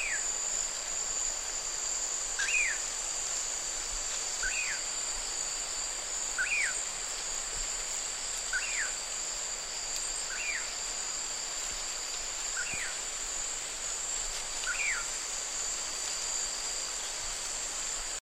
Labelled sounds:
Pauraque (Nyctidromus albicollis)